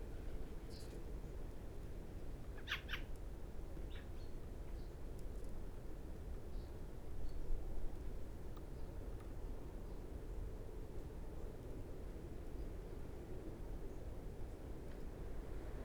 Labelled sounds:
Fieldfare (Turdus pilaris)
- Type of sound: call, flight call
- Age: adult
- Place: Ryedale District (near West Lutton), North Yorkshire, England, United Kingdom
- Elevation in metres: 100
- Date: 2022-01-05 08:03